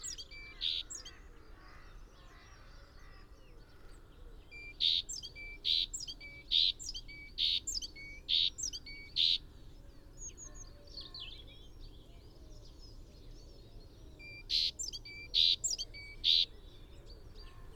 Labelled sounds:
Great Tit (Parus major)
- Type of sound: call
- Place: Ryedale District (near Helperthorpe), North Yorkshire, England, United Kingdom
- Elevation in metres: 80
- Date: 2018-02-22 06:19